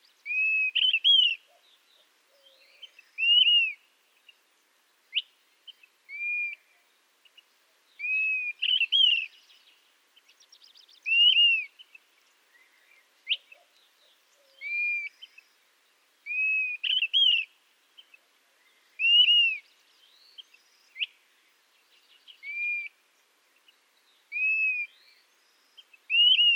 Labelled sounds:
Dusky-capped Flycatcher (Myiarchus tuberculifer)
- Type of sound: dawn song